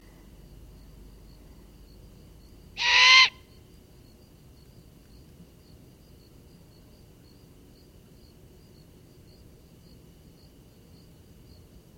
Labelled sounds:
Great Horned Owl (Bubo virginianus)
- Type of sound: begging call
- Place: East Loma Alta Drive, Altadena, Los Angeles County, California, United States
- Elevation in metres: 460
- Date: 2016-09-21 11:16